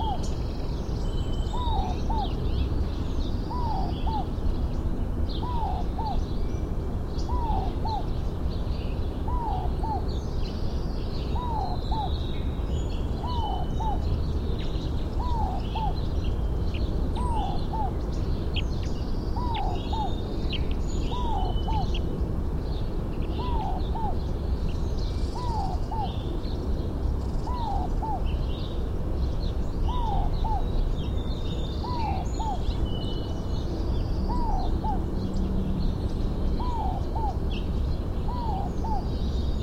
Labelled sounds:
Inca Dove (Columbina inca)
- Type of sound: song